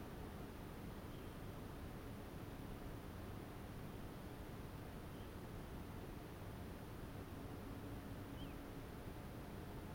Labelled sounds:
Little Ringed Plover (Charadrius dubius)
- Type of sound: nocturnal flight call
- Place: Tredrez, France
- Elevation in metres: 10
- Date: 2020-05-07 01:00